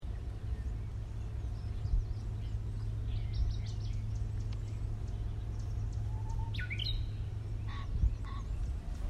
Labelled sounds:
Manchurian Bush Warbler (Horornis canturians)
- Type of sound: song
- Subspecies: canturians
- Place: 如东小洋口防风林, China
- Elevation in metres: -10
- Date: 2019-04-20 07:30